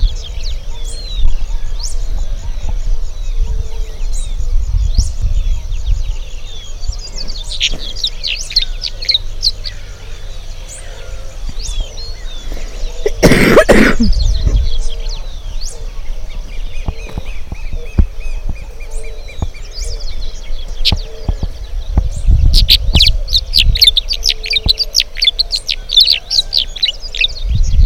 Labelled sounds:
Brown-chested Martin (Progne tapera)